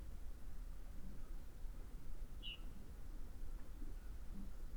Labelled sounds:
Wood Thrush (Hylocichla mustelina)
- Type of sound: nocturnal flight call
- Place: Municipality Of Leamington (near Wheatley), Essex County, Ontario, Canada
- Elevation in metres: 180
- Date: 2023-05-12 02:53